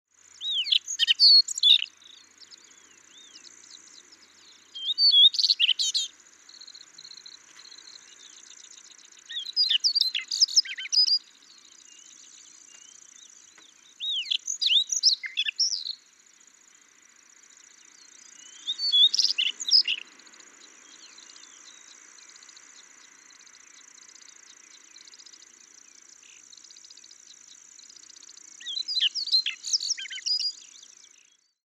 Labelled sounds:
Siberian Rubythroat (Calliope calliope)
- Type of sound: song
- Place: Kiritappu area, Hokkaido, Japan
- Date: 2015-06-03 5:00